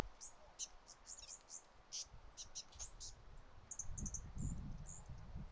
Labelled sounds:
Brown Thornbill (Acanthiza pusilla)
- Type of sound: call
- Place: Bear Gully Campground, Australia
- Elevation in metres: 10
- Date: 2024-01-31 11:00
- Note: Potentially Striated Thornbill but uncertain